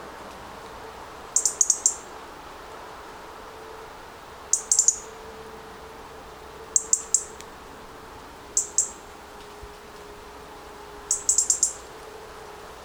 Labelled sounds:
European Robin (Erithacus rubecula)
- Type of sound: alarm call